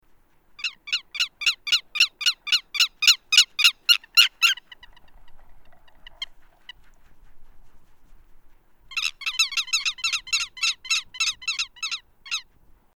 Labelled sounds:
Andean Lapwing (Vanellus resplendens)
- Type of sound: call
- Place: Milloc Bog, Junin, Peru
- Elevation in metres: 4700
- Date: 2011-03-16 11:10
- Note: calls from a pair of birds flying overhead and calling in alarm